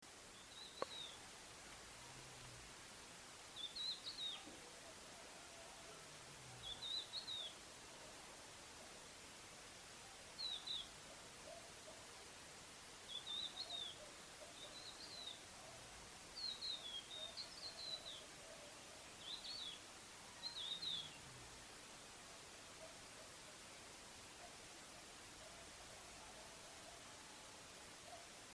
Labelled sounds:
Crested Lark (Galerida cristata)
- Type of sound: song
- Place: Tó, Mogadouro, Bragança, Portugal
- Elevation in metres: 750
- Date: 2017-09-03 05:58